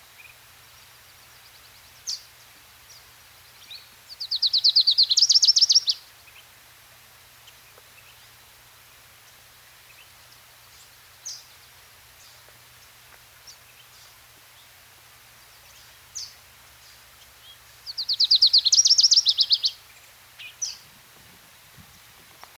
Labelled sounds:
Lucy's Warbler (Leiothlypis luciae)